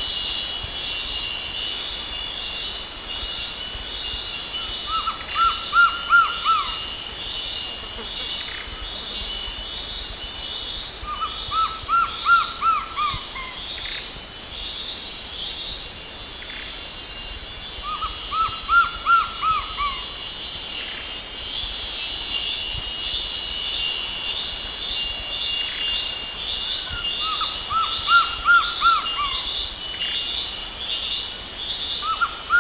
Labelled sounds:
Collared Trogon (Trogon collaris)
- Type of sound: song